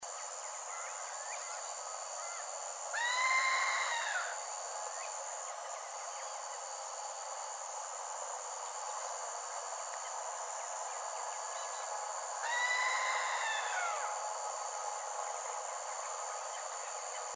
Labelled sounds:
Black Caracara (Daptrius ater)
- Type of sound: call
- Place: Bosque La Tominejo; Vd La Tominejo - Milán, Caquetá, Colombia
- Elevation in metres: 260
- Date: 2021-08-08 17:00